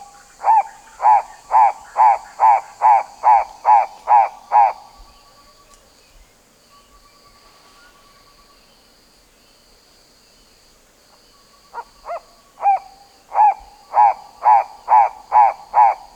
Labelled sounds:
Fischer's Turaco (Tauraco fischeri)
- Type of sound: song